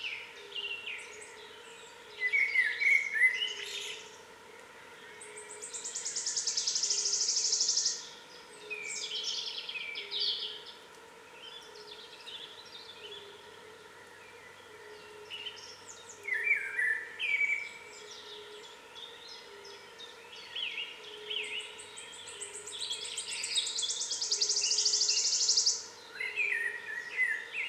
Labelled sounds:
Wood Warbler (Phylloscopus sibilatrix)
- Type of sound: song